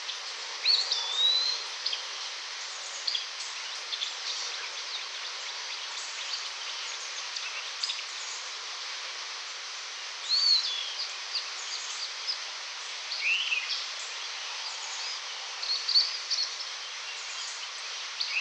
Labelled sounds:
Eastern Wood Pewee (Contopus virens)
- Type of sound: song
- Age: adult
- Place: Brackettville, Kinney County, Texas, United States
- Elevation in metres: 340
- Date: 2020-07-03 07:33